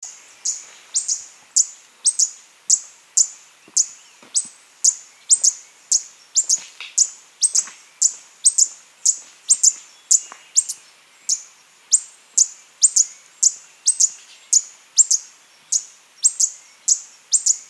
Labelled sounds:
Lesser Violetear (Colibri cyanotus)
- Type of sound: song
- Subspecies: cabanidis
- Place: Savegre Valley, Cerro de la Muerte, San José, Costa Rica
- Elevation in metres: 2400
- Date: 2019-02-15